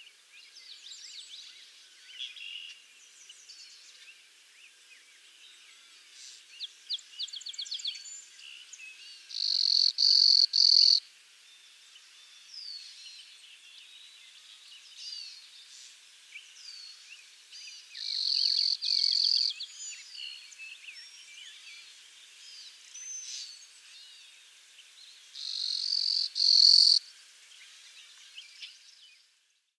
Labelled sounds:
Clay-colored Sparrow (Spizella pallida)
- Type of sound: song